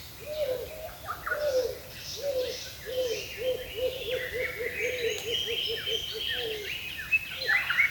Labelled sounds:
Rose-crowned Fruit Dove (Ptilinopus regina)
- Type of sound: call
- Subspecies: ewingii
- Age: adult
- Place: Fogg Dam, Litchfield Municipality, Northern Territory, Australia
- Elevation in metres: 10
- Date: 2021-07-25 09:58